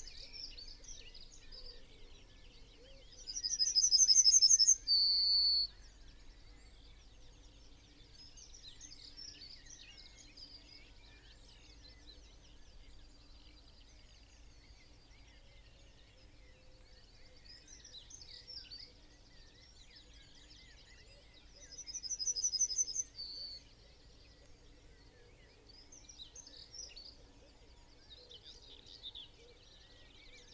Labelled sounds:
Yellowhammer (Emberiza citrinella)